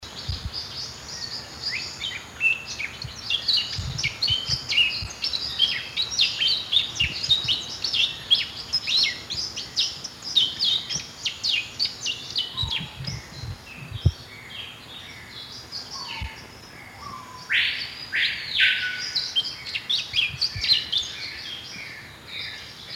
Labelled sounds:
Orange-throated Tanager (Wetmorethraupis sterrhopteron)
- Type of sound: song
- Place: Amazonas: Peñas Blancas (not located), ca. 30 km SW of Urakusa, Peru
- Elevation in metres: 700
- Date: 2002-06-15 09:40